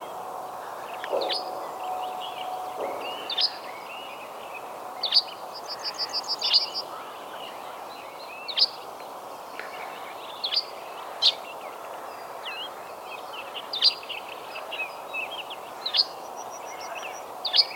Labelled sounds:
Eurasian Tree Sparrow (Passer montanus)
- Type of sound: song
- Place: Augsburg, Siebentischwald, near Preßmarsches Gut, Germany
- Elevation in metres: 500
- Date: 2014-03-22 09:00